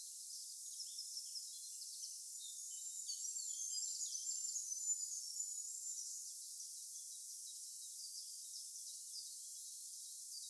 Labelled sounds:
Goldcrest (Regulus regulus)
- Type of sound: song